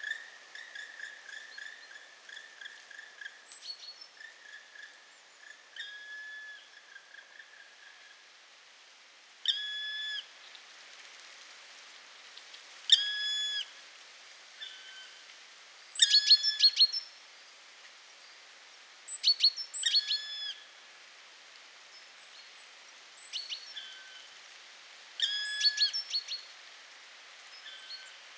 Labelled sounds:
Black Woodpecker (Dryocopus martius)